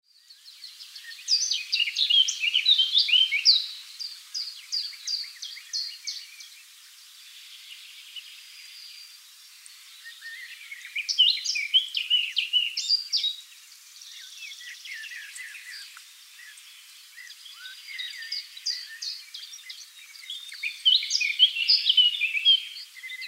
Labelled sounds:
Eurasian Blackcap (Sylvia atricapilla)
- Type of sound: song
- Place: Lümanda vald, Saaremaa, Estonia
- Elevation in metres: 0
- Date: 2017-06-09 08:53